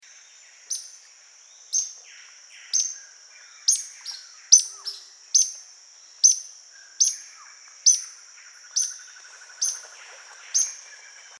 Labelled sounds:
Spotted Tody-Flycatcher (Todirostrum maculatum)
- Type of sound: call
- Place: Cristalino Jungle Lodge, MT, Brazil
- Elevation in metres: 250
- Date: 2009-09-29 17:20